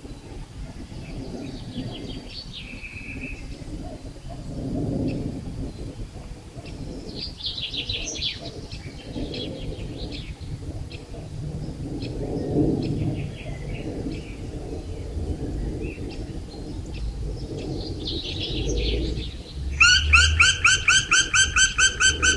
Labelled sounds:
Black Woodpecker (Dryocopus martius)
- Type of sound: song